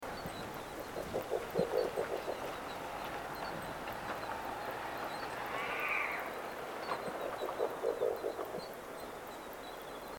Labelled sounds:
Rusty-barred Owl (Strix hylophila)
- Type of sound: song
- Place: Campos do Jordao State Park, Sao Paulo state, Brazil
- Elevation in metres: 1700
- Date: 2010-08-28 18:35
- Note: Bird not seen, scream also this bird?